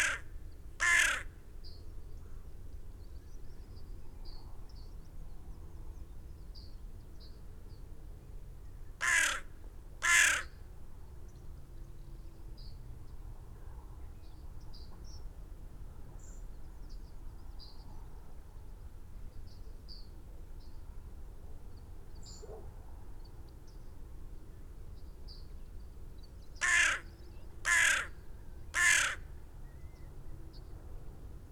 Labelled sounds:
Carrion Crow (Corvus corone)